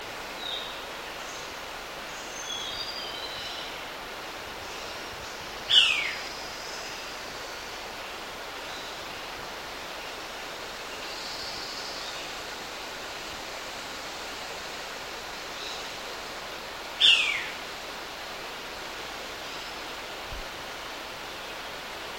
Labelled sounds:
Bar-bellied Pitta (Hydrornis elliotii)
- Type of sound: call
- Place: Vu Qang, Ha Tinh Province, Vietnam
- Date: 1994-06-07
- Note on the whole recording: Previously published on AVoCet as AV5466. Certainty: 100%. ID determined by: not specifically indicated; recordist normally sees birds recorded and indicates if any question. GPS: Threatened Birds of Asia. Habitat: primary forest